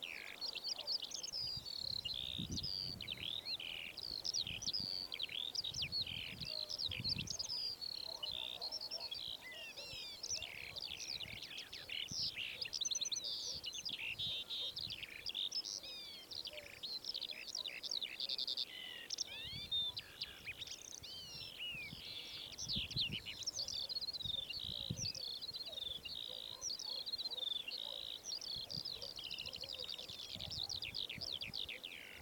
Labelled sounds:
Eurasian Skylark (Alauda arvensis)
- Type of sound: song